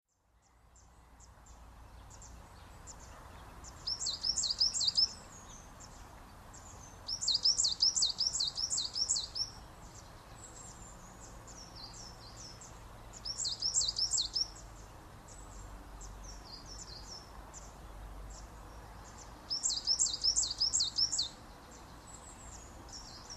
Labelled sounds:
Coal Tit (Periparus ater)
- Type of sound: song
- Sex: male
- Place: Sete Fontes, São Victor (near Braga) Braga, Portugal
- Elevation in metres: 220
- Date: 2020-05-20 9:19